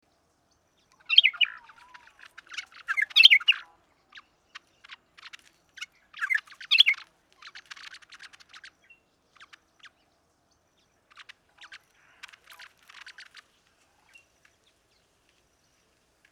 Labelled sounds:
Lesser Swamp Warbler (Acrocephalus gracilirostris)
- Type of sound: call, song
- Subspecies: parvus
- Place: Lake Awassa, Ethiopia
- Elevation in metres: 1700
- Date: 2015-01-09 14:20
- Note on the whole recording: song and calls from a pair of birds, one of which is the same as in XC277993, in response to playback